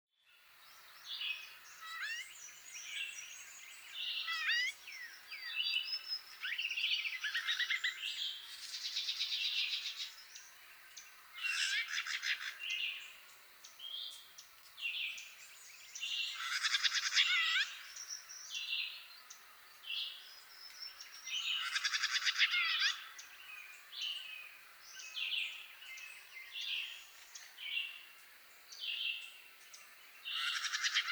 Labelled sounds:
Blue-headed Vireo (Vireo solitarius)
- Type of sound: call
- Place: Oak Hammock Trail, Merritt Island NWR, Brevard County, Florida, United States
- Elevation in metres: 0
- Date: 2014-04-10 08:24